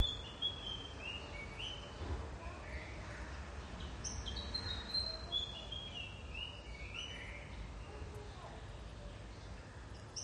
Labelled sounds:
White-spotted Fantail (Rhipidura albogularis)
- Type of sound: call, song
- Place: Everest CHS (near Dombivli), Thane, Maharashtra, India
- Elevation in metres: 10
- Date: 2016-09-05 05:30
- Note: Please let me know the name of this bird. I think it was a fantail